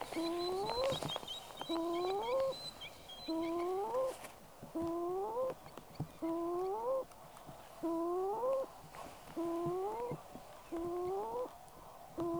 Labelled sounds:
Common Diving Petrel (Pelecanoides urinatrix)
- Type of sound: song
- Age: adult
- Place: Mayes island, France
- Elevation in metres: 20
- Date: 2021-12-30 00:00